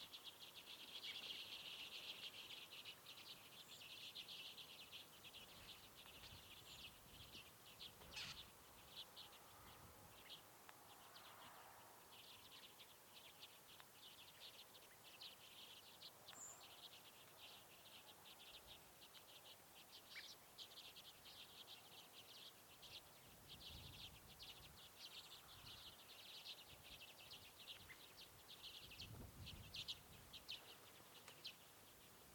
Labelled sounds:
Common Redpoll (Acanthis flammea)
- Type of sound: flight call
- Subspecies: islandica
- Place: Arnarstapi, West Iceland, Iceland
- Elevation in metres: 20
- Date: 2021-09-07 07:30